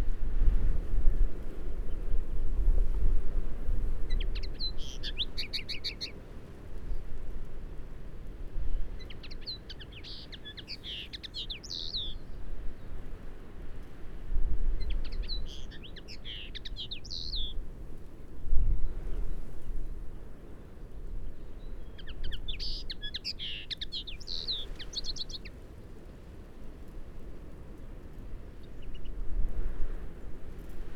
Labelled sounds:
Common Linnet (Linaria cannabina)
- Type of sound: song